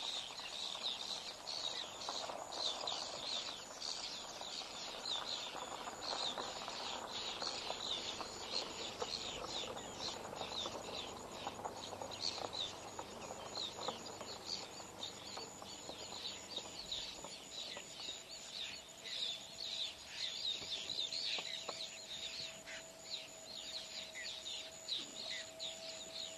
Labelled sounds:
Whiskered Tern (Chlidonias hybrida)